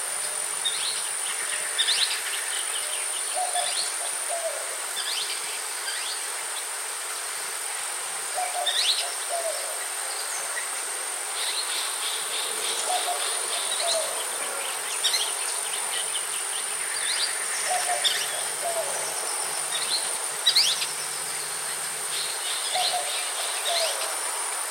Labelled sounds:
Thick-billed Kingbird (Tyrannus crassirostris)
- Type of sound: call